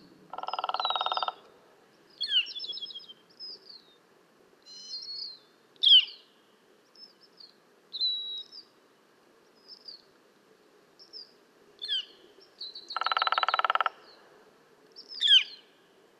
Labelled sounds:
Nuttall's Woodpecker (Dryobates nuttallii)